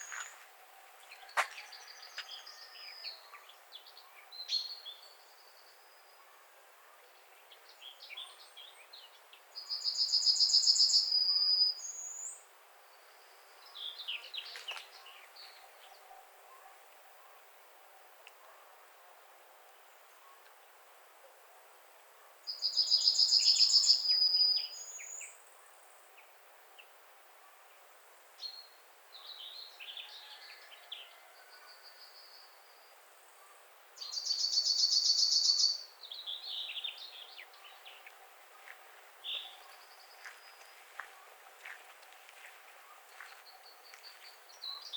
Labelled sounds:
Yellowhammer (Emberiza citrinella)
- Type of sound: song